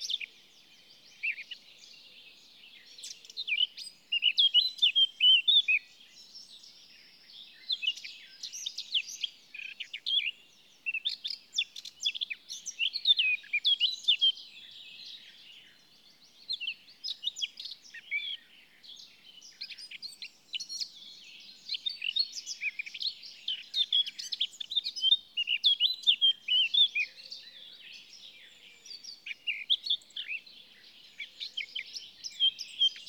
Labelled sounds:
Eurasian Blackcap (Sylvia atricapilla)
- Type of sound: song